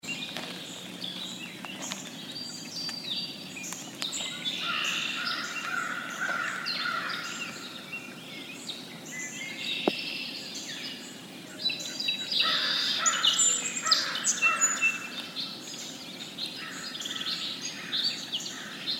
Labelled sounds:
Song Sparrow (Melospiza melodia)
- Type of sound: song
- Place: Dryden (near Ithaca), Tompkins County, New York, United States
- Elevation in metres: 420
- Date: 2018-06-24 07:30